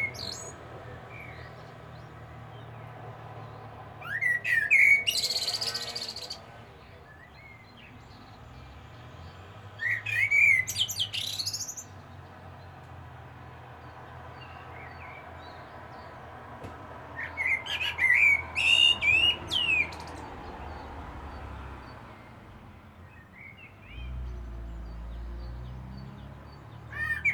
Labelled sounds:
Common Blackbird (Turdus merula)
- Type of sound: song